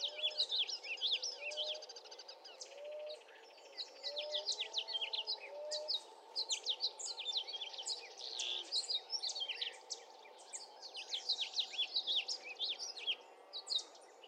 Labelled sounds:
Common Ground Dove (Columbina passerina)
- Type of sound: song